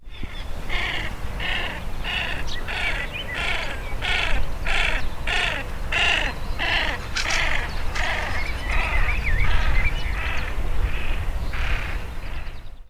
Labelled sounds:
Common Pochard (Aythya ferina)
- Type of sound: flight call
- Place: Tychy, Tychy, śląskie, Poland
- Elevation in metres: 260
- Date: 2019-04-22 07:30
- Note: City park with ponds, ZOOM H1n